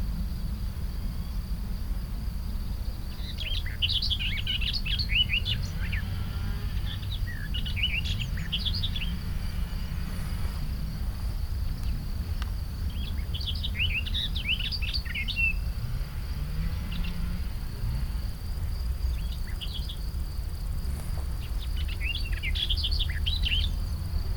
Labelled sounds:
Barred Warbler (Curruca nisoria)